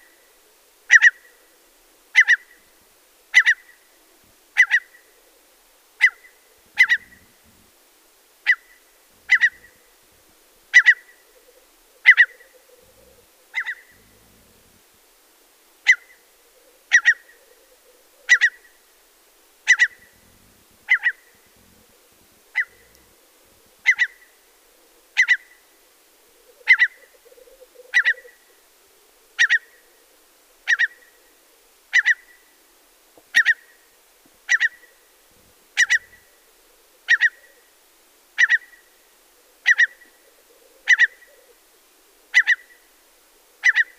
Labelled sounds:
Eurasian Whimbrel (Numenius phaeopus)
- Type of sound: call